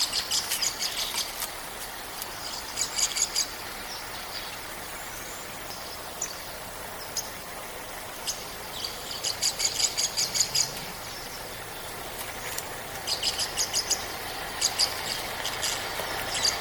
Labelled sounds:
Fischer's Lovebird (Agapornis fischeri)
- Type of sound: call
- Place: Lake Nakuru National Park, Kenya
- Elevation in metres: 1800
- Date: 2010-09-04 09:00